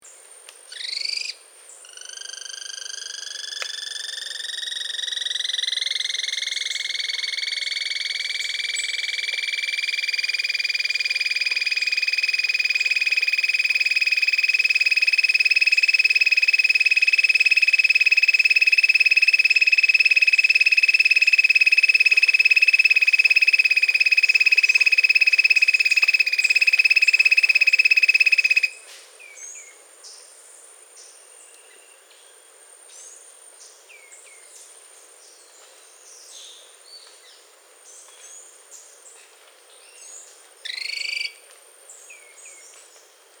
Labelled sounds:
Chestnut-winged Hookbill (Ancistrops strigilatus)
- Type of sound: call, song
- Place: Cristalino Jungle Lodge, MT, Brazil
- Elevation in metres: 250
- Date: 2009-09-09 10:00